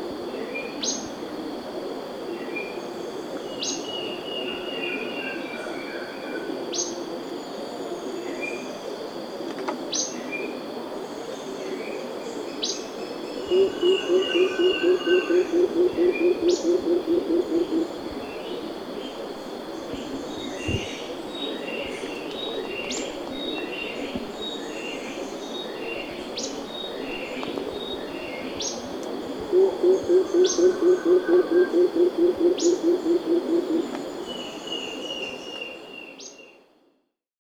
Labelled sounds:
White-mantled Barbet (Capito hypoleucus)
- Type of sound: song